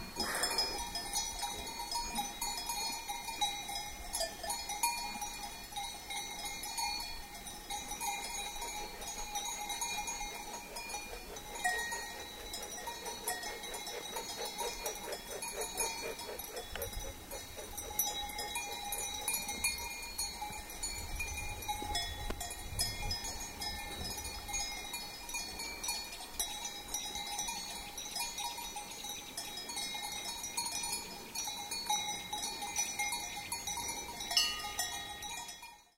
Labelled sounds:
Northern Raven (Corvus corax)